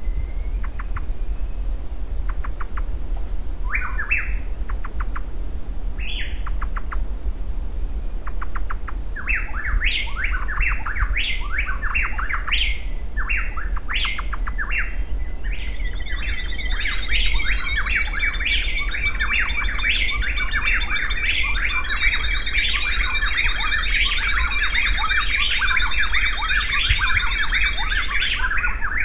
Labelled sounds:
Plain-tailed Wren (Pheugopedius euophrys)
- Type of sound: song